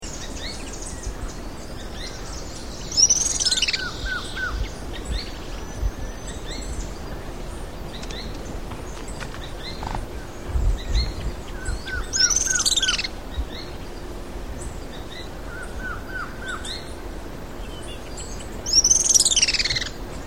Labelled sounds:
White-banded Tyrannulet (Mecocerculus stictopterus)
- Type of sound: call
- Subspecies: taeniopterus
- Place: Chojña Khota, second lower camp; near Inquisivi, La Paz, Bolivia
- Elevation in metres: 2850
- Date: 1993-12-11 6:30